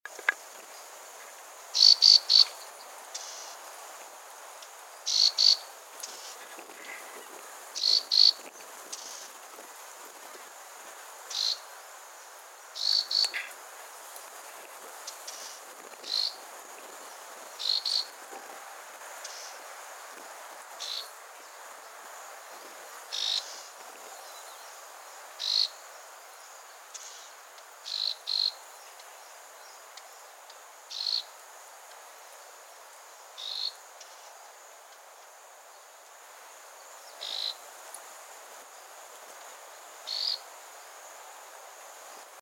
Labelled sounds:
Graceful Prinia (Prinia gracilis)
- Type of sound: call
- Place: Jazan, Saudi Arabia
- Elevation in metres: 160
- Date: 2014-01-22 16:30